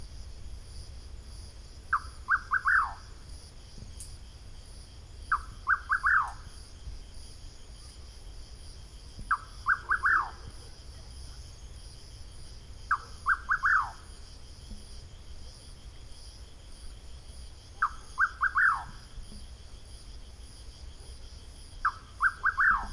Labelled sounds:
Rufous Nightjar (Antrostomus rufus)
- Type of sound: song
- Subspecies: rutilus
- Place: Santa Cruz do Sul, Rio Grande do Sul, Brazil
- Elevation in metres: 160
- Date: 2012-12-27 22:13